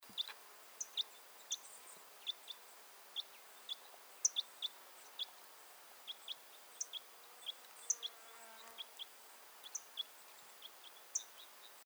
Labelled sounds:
Red Crossbill (Loxia curvirostra)
- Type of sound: flight call
- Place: Crest Trail, Chiricahua Mountains, United States
- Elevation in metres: 2700
- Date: 2014-07-30 09:38
- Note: single bird in flight; 4th recording in this area on this date